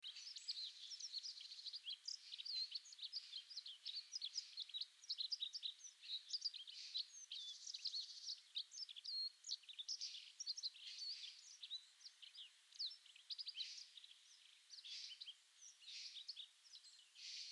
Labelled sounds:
Yellow-throated Bunting (Emberiza elegans)
- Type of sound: song
- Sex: male
- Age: adult
- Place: Yexie, Songjiang, Shanghai, China
- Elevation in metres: 0
- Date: 2020-12-13 08:41